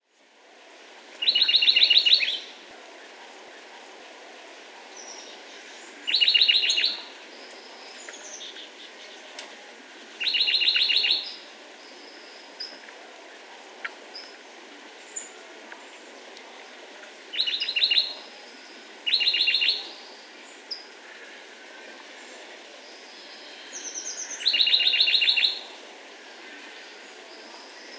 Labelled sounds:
Oak Titmouse (Baeolophus inornatus)
- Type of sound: call, song
- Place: Pinnacles National Park (near PAICINES), San Benito, California, United States
- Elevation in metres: 460
- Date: 2016-04-29 11:13